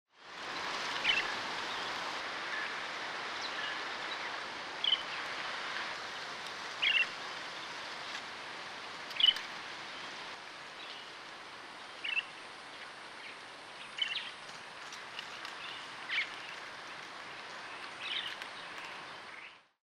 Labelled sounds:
White-throated Bee-eater (Merops albicollis)
- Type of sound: call
- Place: Kiang West, Lower River, Gambia
- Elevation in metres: 40
- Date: 2018-06-20 16:45